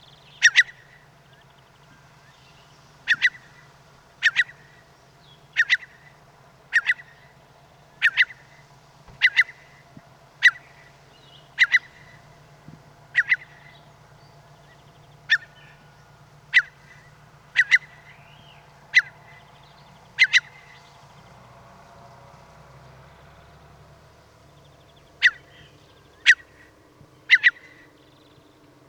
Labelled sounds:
Eurasian Curlew (Numenius arquata)
- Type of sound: alarm call